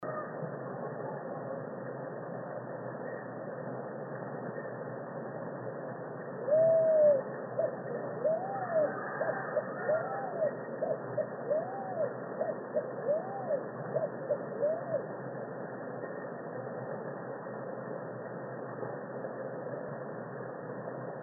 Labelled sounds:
Pale-vented Pigeon (Patagioenas cayennensis)
- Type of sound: song
- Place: Finca San Jorge, Morelia/Caquetá, Colombia
- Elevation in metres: 240
- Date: 2021-12-11 12:00